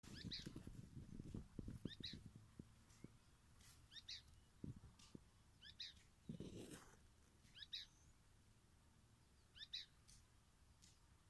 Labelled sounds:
Pale-breasted Spinetail (Synallaxis albescens)
- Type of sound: call
- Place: Vereda Pantanillo, Albán, Cundinamarca, Colombia
- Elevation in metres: 2000
- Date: 2018-01-07 09:30